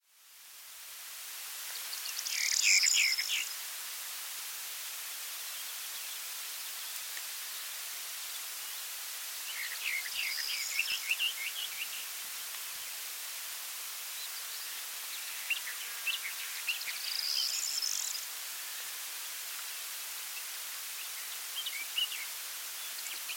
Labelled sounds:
Western Orphean Warbler (Curruca hortensis)
- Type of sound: Song, song
- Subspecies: hortensis
- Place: Dona pass, CALCE (Roussillon), France
- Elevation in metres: 200
- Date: 2010-04-19 14:00